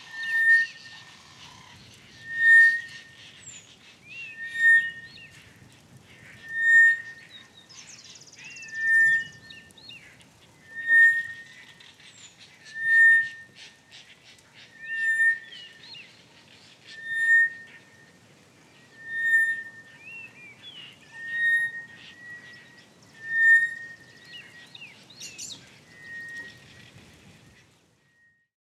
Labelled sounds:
Tropical Boubou (Laniarius major)
- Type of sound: song